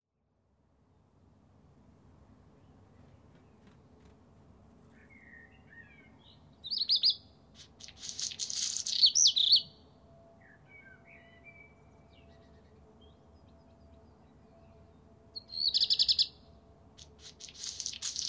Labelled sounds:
Black Redstart (Phoenicurus ochruros)
- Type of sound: song
- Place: Hochdorf / Enz, Baden-Württemberg, Germany
- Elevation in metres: 360
- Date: 2017-05-10 04:46
- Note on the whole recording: Complete song sequence. Perched on rooftop. Village